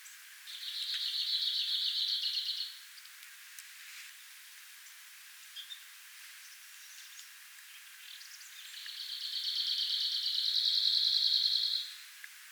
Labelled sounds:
Arctic Warbler (Phylloscopus borealis)
- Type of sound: song
- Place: Rechka Mishiha village at Baikal Ringing Station, Tankhoy, Irkutsk, Russian Federation
- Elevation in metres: 461
- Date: 2018-05-27 14:05